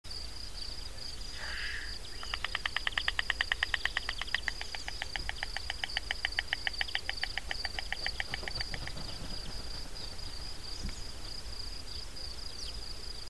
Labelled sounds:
White Stork (Ciconia ciconia)
- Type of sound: bill claping
- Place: brazo del este, sevilla, andalucía, Spain
- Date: 2016-09-25